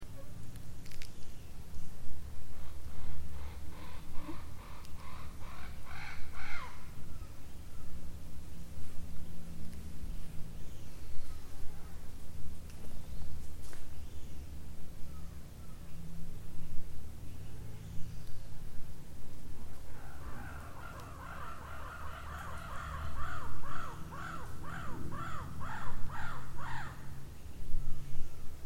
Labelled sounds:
Yellow-crowned Amazon (Amazona ochrocephala)
- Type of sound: flight call
- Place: Venadillo. Vereda Limones, Colombia
- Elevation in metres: 260
- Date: 2017-08-05 06:30